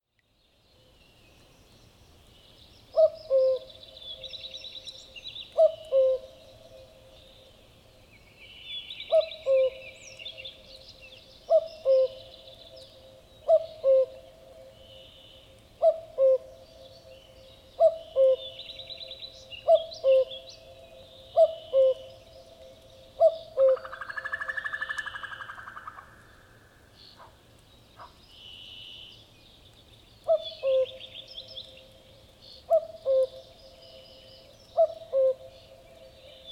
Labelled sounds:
Common Cuckoo (Cuculus canorus)
- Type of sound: song
- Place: Malå Municipality, Västerbottens län, Sweden
- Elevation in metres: 380
- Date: 2020-05-25 07:00